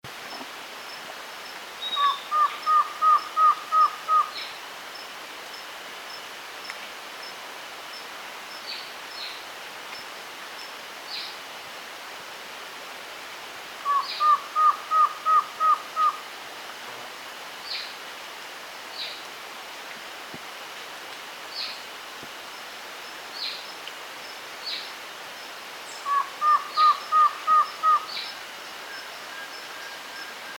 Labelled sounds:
White-shouldered Antshrike (Thamnophilus aethiops)
- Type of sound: song
- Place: Cristalino Jungle Lodge-Francisco Trail, Alta Floresta, State of Mato Grosso, Brazil
- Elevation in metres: 260
- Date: 2018-11-07 08:30